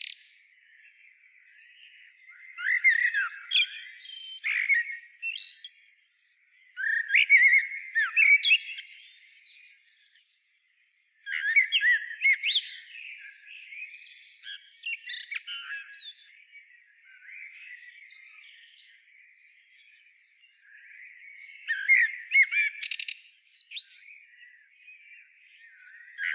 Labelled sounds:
Common Blackbird (Turdus merula)
- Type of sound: song